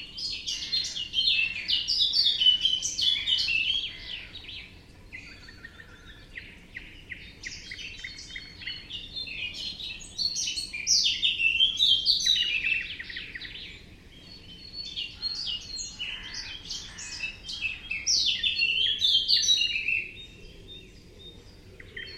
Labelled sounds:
Eurasian Blackcap (Sylvia atricapilla)
- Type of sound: song